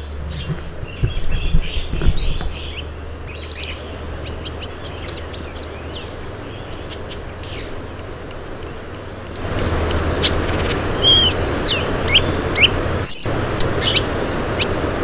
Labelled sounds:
Scaly-breasted Hummingbird (Phaeochroa cuvierii)
- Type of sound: song